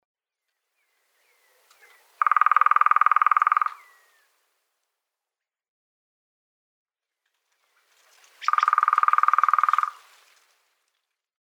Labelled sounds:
Grey-headed Woodpecker (Picus canus)
- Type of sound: drumming
- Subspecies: zimmermanni
- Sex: male
- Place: Beijing, Beijing Shi, China
- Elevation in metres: 190
- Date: 2020-02-28 16:30
- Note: merged from two drum rolls of one bird